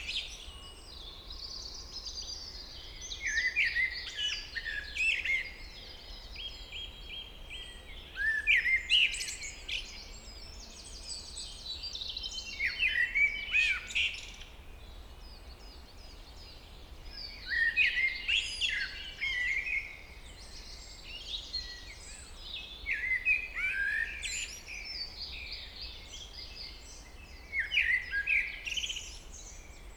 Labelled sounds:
Common Blackbird (Turdus merula)
- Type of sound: song